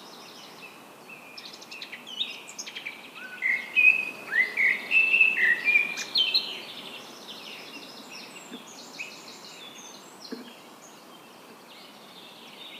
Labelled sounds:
Eurasian Blackcap (Sylvia atricapilla)
- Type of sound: song